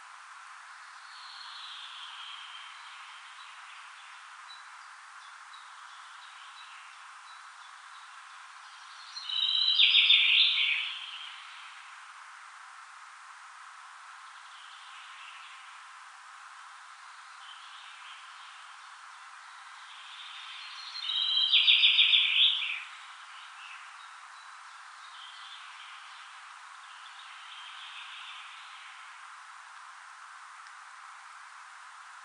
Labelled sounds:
Common Chaffinch (Fringilla coelebs)
- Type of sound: song